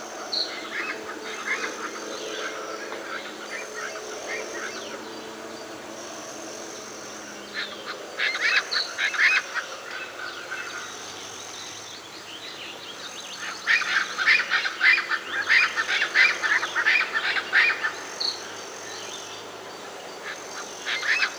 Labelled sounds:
East Brazilian Chachalaca (Ortalis araucuan)
- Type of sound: duet